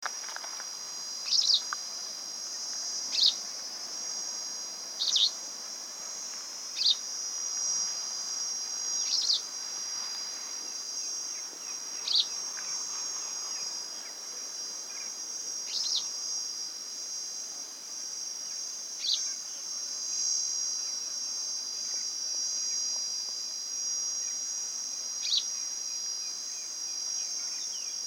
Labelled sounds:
Yellow Canary (Crithagra flaviventris)
- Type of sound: call
- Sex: male
- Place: Mokala National Park, South Africa
- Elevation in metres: 1300
- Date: 2013-01-22 16:00